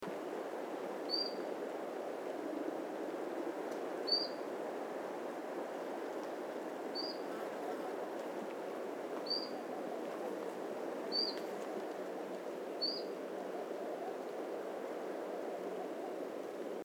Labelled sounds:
Common Chiffchaff (Phylloscopus collybita)
- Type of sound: call
- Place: Muntasar oasis, Oman
- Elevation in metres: 50
- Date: 2010-01-29 07:20
- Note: Another bird. This is the most common ssp heard; could be tristis, could be something else. Tristis should be flatter in sonogram, perhaps?